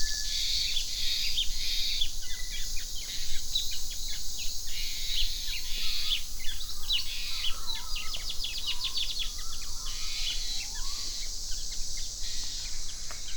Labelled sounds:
Dot-winged Antwren (Microrhopias quixensis)
- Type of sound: call
- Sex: male
- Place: Pipeline Road, Soberania National Park, Panama
- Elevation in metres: 70
- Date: 2018-07-03 09:34
- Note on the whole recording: Two adult males displaying and calling at each other, as close as 3 cm from one another. They flared the feathers between their wings so they were almost perpendicular to their backs